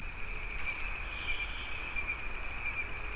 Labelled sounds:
Green-and-black Fruiteater (Pipreola riefferii)
- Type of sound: song
- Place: Pico Humboldt trail, Merida, Venezuela
- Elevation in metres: 2000
- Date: 1997-04-19 07:30
- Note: ID certainty 100%. (Archiv. tape 59 side A track 18 seq. B)